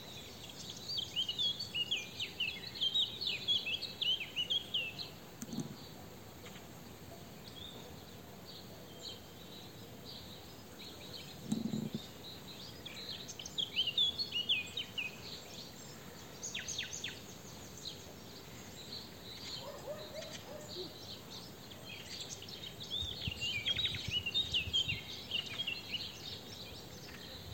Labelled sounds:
Eurasian Blackcap (Sylvia atricapilla)
- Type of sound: song
- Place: Cuenca Alta del Manzanares (near Soto del Real), Madrid, Comunidad de Madrid, Spain
- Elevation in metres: 950
- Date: 2020-05-04 9:36